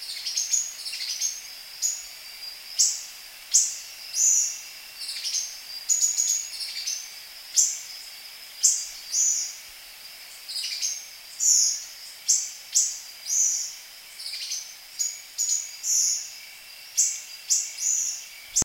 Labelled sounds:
Olive-green Tanager (Orthogonys chloricterus)
- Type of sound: song